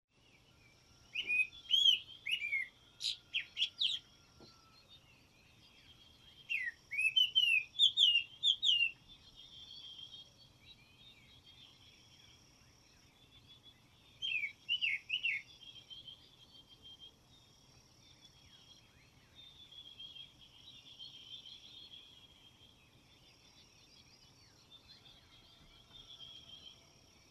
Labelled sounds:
Grey-winged Blackbird (Turdus boulboul)
- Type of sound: song
- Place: Kechuperi, West Sikkim, Sikkim, India
- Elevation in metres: 1800
- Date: 2017-06-04 04:22